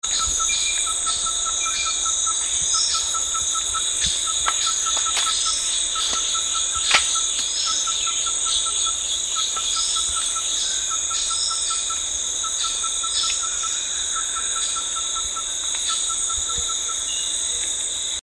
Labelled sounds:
Yellow-throated Tinkerbird (Pogoniulus subsulphureus)
- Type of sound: song
- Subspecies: flavimentum
- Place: Korup National Park, Cameroon
- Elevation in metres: 50
- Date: 2012-03-29 10:00